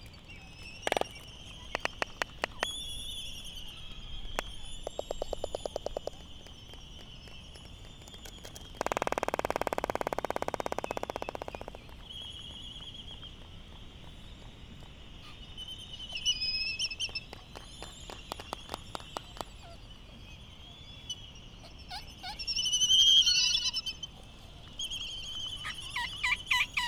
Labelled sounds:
Laysan Albatross (Phoebastria immutabilis)